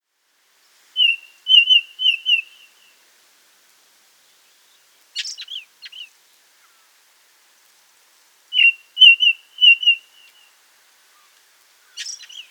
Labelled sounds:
Ring Ouzel (Turdus torquatus)
- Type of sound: call, song
- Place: Træna, Nordland, Norway
- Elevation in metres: 0
- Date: 2015-05-21 10:30